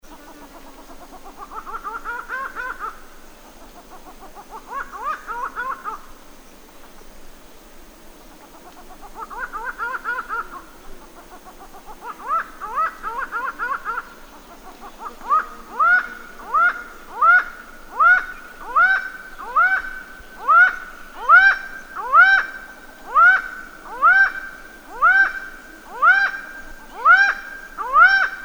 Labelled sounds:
Laughing Falcon (Herpetotheres cachinnans)
- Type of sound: canto
- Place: Área 7 - Consultoria Terracal, Guadalupe-PI, Piauí, Brazil
- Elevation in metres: 135
- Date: 2015-03-22 08:40